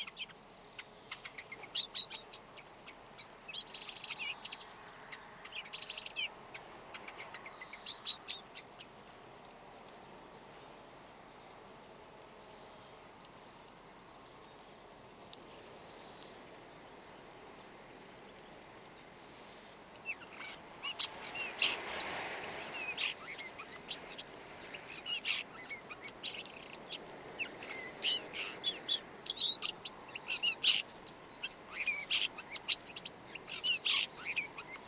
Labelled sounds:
Red-backed Shrike (Lanius collurio)